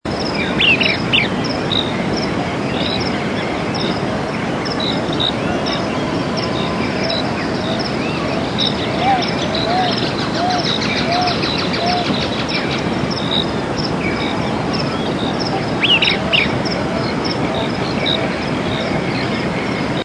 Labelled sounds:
Lesser Wagtail-Tyrant (Stigmatura napensis)
- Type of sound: song
- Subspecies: bahiae
- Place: Porteiras, Altinho, Pernambuco, Brazil
- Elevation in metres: 460
- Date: 2005-12-23 06:10
- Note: Caatinga